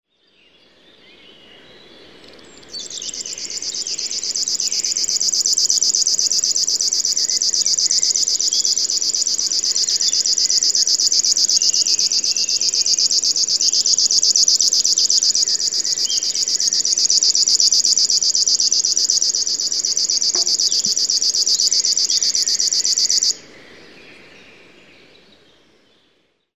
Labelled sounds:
River Warbler (Locustella fluviatilis)
- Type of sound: song
- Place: Inárcs, Dabasi, Pest County, Hungary
- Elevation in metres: 100
- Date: 2015-05-20 17:30